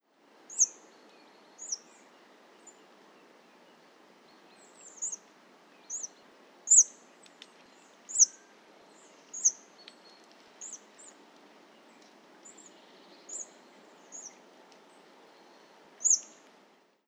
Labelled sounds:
Hawfinch (Coccothraustes coccothraustes)
- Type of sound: call
- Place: Baggböle, Umeå, Västerbottens län, Sweden
- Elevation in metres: 10
- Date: 2021-12-01 09:00